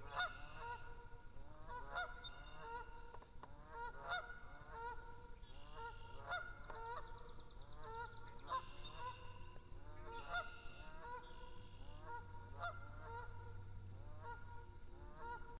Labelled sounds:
Canada Goose (Branta canadensis)
- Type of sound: alarm call